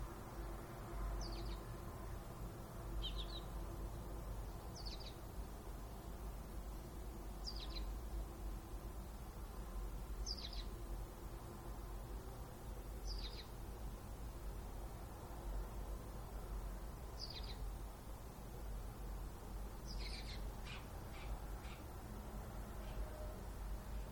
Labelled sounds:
House Sparrow (Passer domesticus)
- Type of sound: call
- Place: Region Hannover (near Uetze), Niedersachsen, Germany
- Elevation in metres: 60
- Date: 2021-08-10 07:45